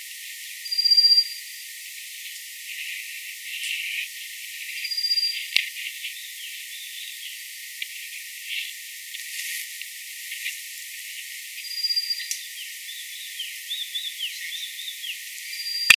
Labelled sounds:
Rufous-faced Warbler (Abroscopus albogularis)
- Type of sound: song